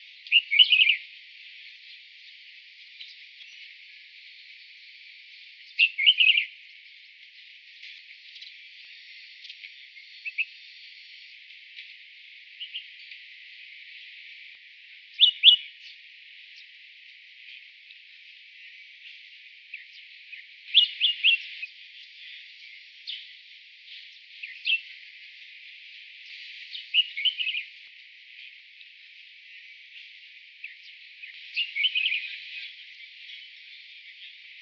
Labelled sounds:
Red-whiskered Bulbul (Pycnonotus jocosus)
- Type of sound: call, song
- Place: Tambon Nai Mueang, Amphoe Mueang Nong Khai, Chang Wat Nong Khai, Thailand
- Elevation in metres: 160
- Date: 2017-01-27 08:00